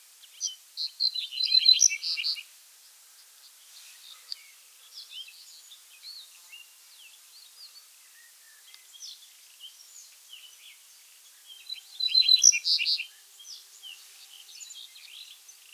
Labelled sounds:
Cinereous Bunting (Emberiza cineracea)
- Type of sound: call, song
- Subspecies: semenowi
- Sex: male
- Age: adult
- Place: Yeşilce, Şehitkamil, Gaziantep, Turkey
- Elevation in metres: 1100
- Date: 2023-05-09 18:00